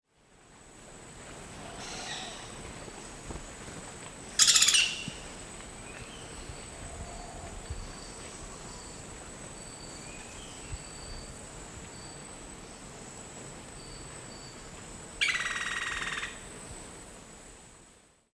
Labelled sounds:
Cinnamon Woodpecker (Celeus loricatus)
- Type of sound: call
- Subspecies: loricatus
- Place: Esmeraldas: Awacachi Biological Corridor, Río Bogotá area, Ecuador
- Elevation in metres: 100
- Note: Moore et al. 2013: Bird Sounds of Ecuador DVD 2 pairs. Edited